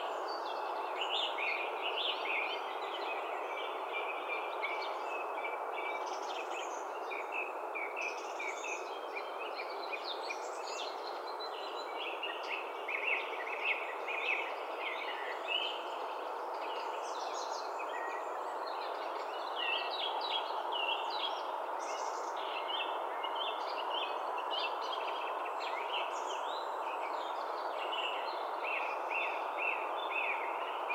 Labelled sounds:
Song Thrush (Turdus philomelos)
- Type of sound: song